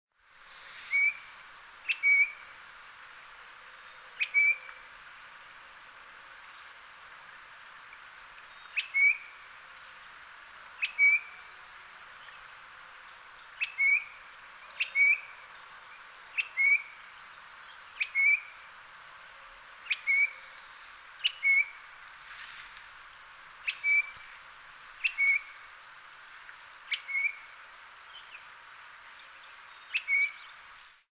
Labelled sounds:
Tufted Titmouse (Baeolophus bicolor)
- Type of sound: song
- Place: Upper Providence (near Phoenixville), Montgomery County, Pennsylvania, United States
- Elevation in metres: 20
- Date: 2014-02-01 08:30